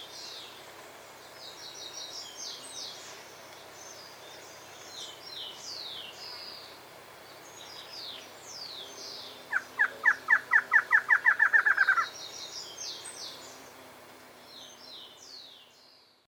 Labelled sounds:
Bar-crested Antshrike (Thamnophilus multistriatus)
- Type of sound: song